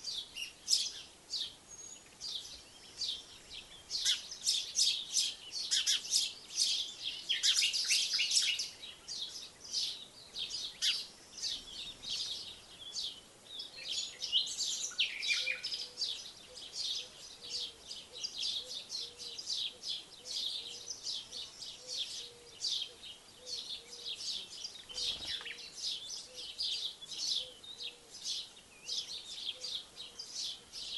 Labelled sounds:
House Sparrow (Passer domesticus)